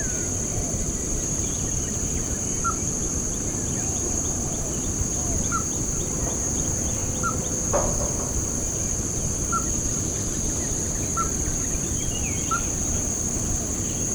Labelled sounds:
Ruddy-breasted Crake (Zapornia fusca)
- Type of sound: call